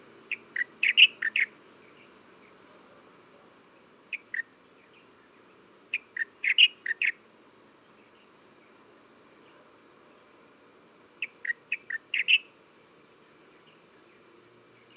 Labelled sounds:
Light-vented Bulbul (Pycnonotus sinensis)
- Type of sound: song
- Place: Nuannuan, Taiwan
- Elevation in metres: 280
- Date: 2020-01-03 07:30